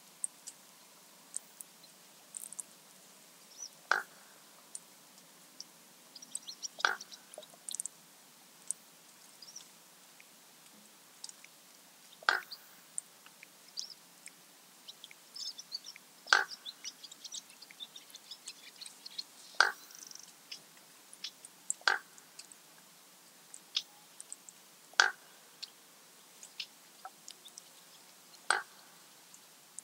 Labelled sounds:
Northern Raven (Corvus corax)
- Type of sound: call